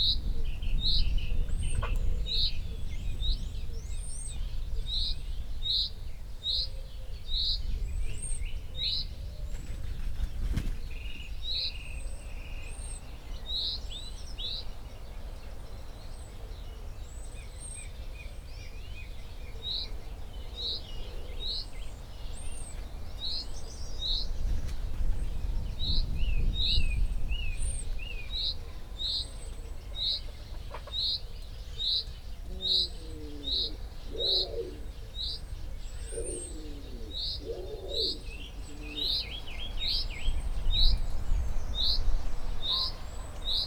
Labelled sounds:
Common Chaffinch (Fringilla coelebs)